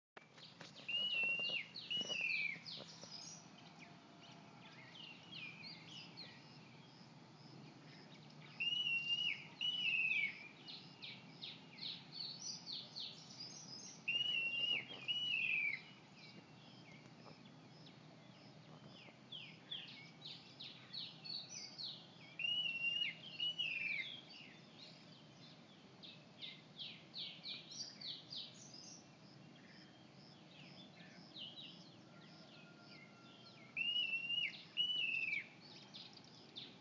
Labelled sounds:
Montane Nightjar (Caprimulgus poliocephalus)
- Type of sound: song
- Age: adult
- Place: Muthaiga North, Nairobi, Nairobi County, Kenya
- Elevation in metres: 1700
- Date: 2021-01-17 05:30
- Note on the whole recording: Montane Nightjar, a nocturnal bird that likes sitting on electric transmission cables and high up on trees about 8m high. Sings continuously for several minutes at intervals of some hours throughout the night. Identified for me by Ornithologist, Dr. Peter Njoroge